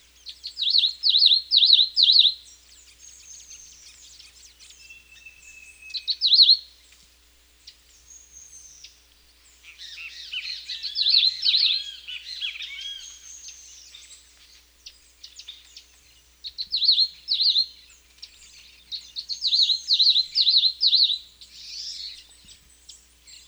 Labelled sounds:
Rufous-crowned Greenlet (Hylophilus poicilotis)
- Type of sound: song